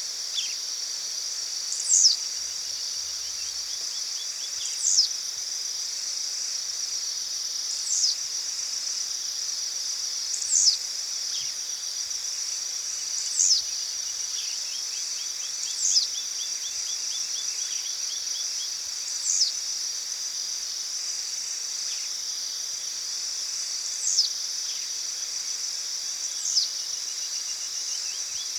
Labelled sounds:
Blue-black Grassquit (Volatinia jacarina)
- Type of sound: song